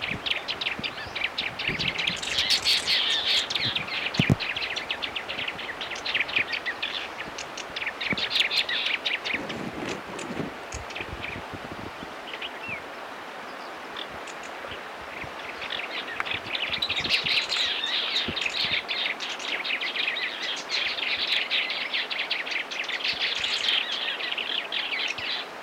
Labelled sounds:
Green-capped Eremomela (Eremomela scotops)